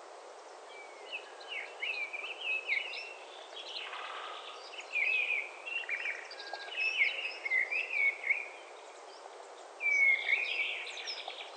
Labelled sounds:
Great Spotted Woodpecker (Dendrocopos major)